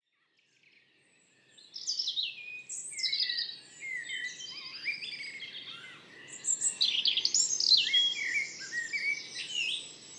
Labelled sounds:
European Robin (Erithacus rubecula)
- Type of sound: song
- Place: Arrondissement de Vannes (near Peillac), Morbihan, Brittany, La Garlaie du Plessis, France
- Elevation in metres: 10
- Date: 2024-03-31 07:21